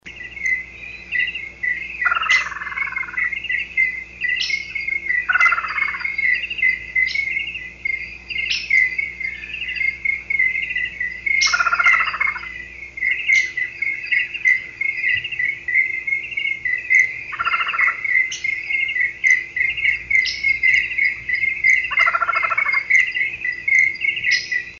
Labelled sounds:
Planalto Slaty Antshrike (Thamnophilus pelzelni)
- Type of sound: call
- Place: Araripe National Forest, Crato, Ceará State, Brazil
- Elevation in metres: 700
- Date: 2005-03-12 06:00